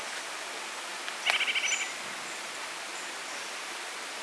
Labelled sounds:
White-breasted Nuthatch (Sitta carolinensis)
- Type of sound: call
- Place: Km 260 on Hwy 16 to Yecora, Sonora, Mexico
- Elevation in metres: 1700
- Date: 2015-08-15 10:30